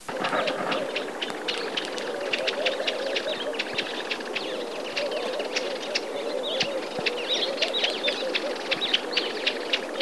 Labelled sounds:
Pririt Batis (Batis pririt)
- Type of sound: alarm call
- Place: Bothaville, Lejweleputswa, Free State, South Africa
- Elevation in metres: 1300
- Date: 2018-07-28 07:00
- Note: Short piece of sound recorded. Recording is noisy with lots of early morning bird calls in riverine bush along the Vaal river. Near Regina bridge